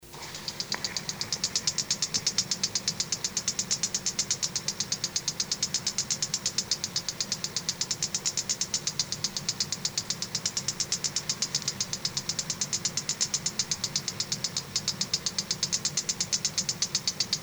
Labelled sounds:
Wren-like Rushbird (Phleocryptes melanops)
- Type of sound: song
- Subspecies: loaensis
- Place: Arequipa: Lagunas de Mejia, Peru
- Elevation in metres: 1
- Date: 1983-07-22